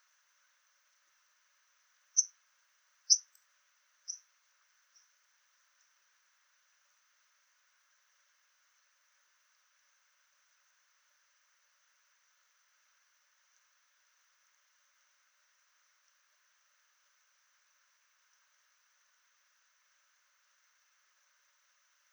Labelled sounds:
White-throated Dipper (Cinclus cinclus)
- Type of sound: song